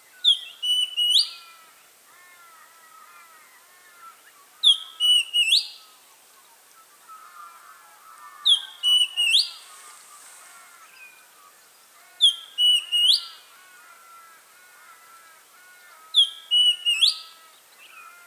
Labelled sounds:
Southern Scrub Robin (Drymodes brunneopygia)
- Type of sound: song